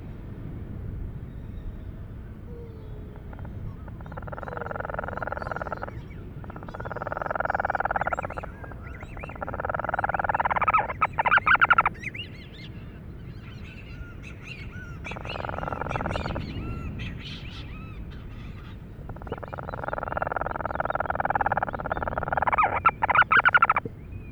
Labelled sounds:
Cape Verde Storm Petrel (Hydrobates jabejabe)
- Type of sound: song